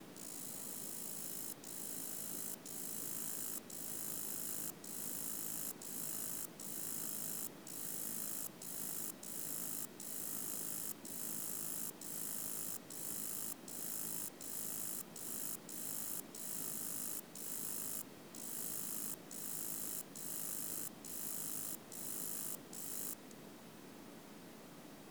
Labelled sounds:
Anelytra fastigata
- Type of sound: calling song
- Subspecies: fastigata
- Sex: male
- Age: adult
- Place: Chiang Mai, Doi Suthep-Pui, Thailand
- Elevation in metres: 1100
- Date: 1995-05-23 22:00
- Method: studio recording